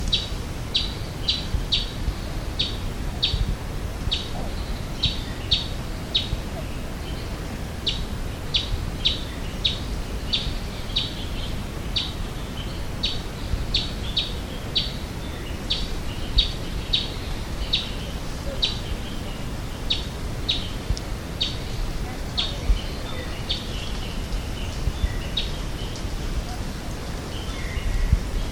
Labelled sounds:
Martens's Warbler (Phylloscopus omeiensis)
- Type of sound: call
- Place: Yay Aye Forest Reserve, near Kalau, Myanmar
- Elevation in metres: 1400
- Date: 2019-01-01 11:00
- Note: Bird seen and recorder chipping/calling in undergrowth nearby reservoir